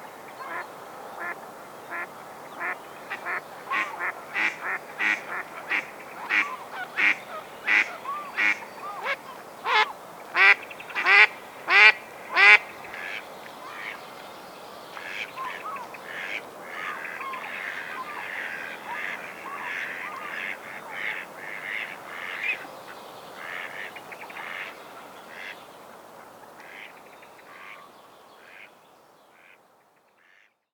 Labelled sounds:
Mallard (Anas platyrhynchos)